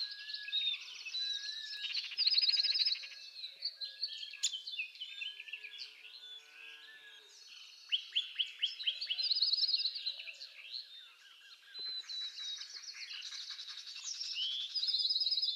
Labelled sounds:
Northern Beardless Tyrannulet (Camptostoma imberbe)
- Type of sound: dawn song